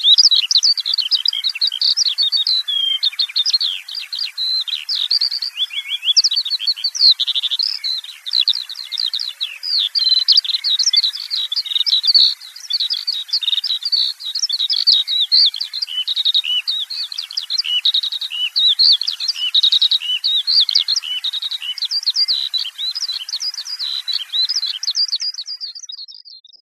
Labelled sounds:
Eurasian Skylark (Alauda arvensis)
- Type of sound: song